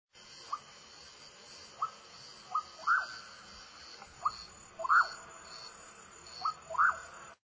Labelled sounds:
Pauraque (Nyctidromus albicollis)
- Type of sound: call, song
- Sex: female, male
- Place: Santa Cruz, Hotel Fauna y Flora, Buena Vista, Santa Cruz, Bolivia
- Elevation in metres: 380
- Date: 1998-10-09 18:30
- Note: Songs and calls of one nightjar of unknown sex. Found in open woodland near a dirt road. It was the rarest of the three nightjars I found at this locality